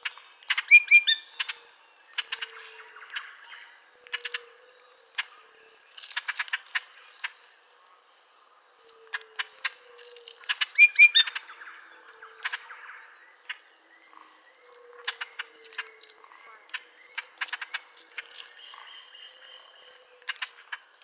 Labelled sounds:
Velvet-fronted Grackle (Lampropsar tanagrinus)